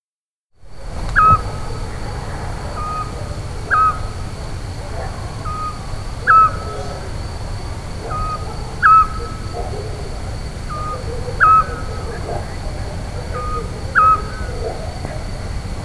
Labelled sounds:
Eurasian Scops Owl (Otus scops)
- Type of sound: song
- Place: Sa Cabaneta, Illes Balears, Spain
- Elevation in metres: 90
- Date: 2020-05-05 21:47
- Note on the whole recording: Two birds, one close, one distant